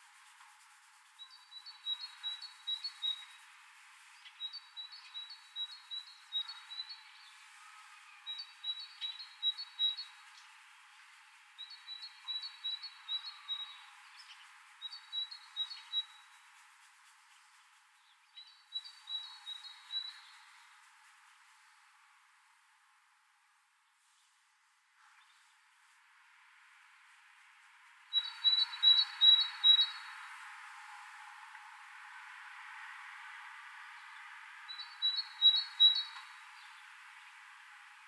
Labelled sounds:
Great Tit (Parus major)
- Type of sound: call